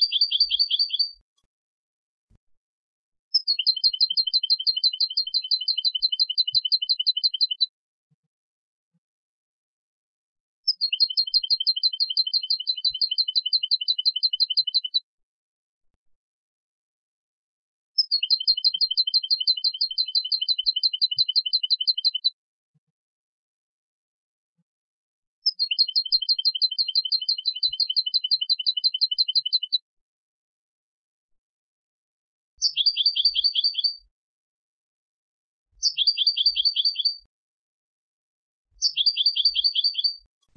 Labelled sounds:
European Goldfinch (Carduelis carduelis)
- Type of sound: song